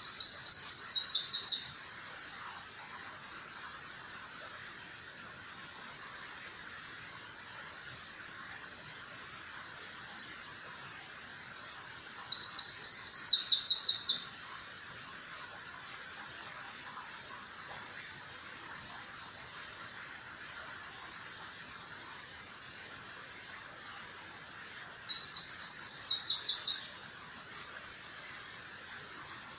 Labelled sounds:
Dull-mantled Antbird (Sipia laemosticta)
- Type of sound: song